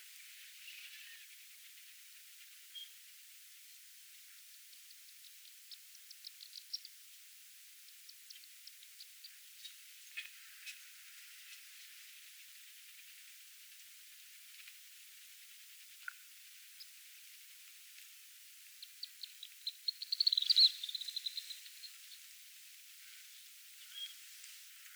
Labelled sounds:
American Black Swift (Cypseloides niger)
- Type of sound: call
- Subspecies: borealis
- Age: adult
- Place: P.N. Cascada de Basaseachic, Chihuahua, Mexico
- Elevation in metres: 2100
- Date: 2021-08-13 08:31
- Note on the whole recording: two in pursuing flight, then (best), after 1:02, about ten birds in a long train of pursuing flight